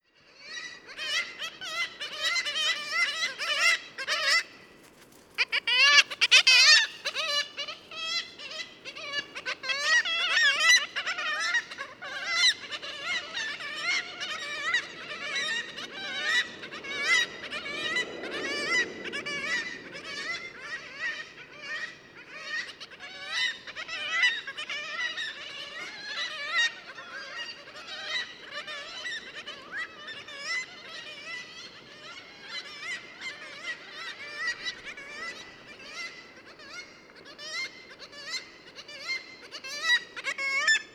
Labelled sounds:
Black-legged Kittiwake (Rissa tridactyla)
- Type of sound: call
- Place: Nyksund, Øksnes, Nordland, Norway
- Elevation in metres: 20
- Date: 2021-06-09 17:45
- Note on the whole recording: Small breeding colony in the centre of Nyksund with an estimation of around 20 occupied nests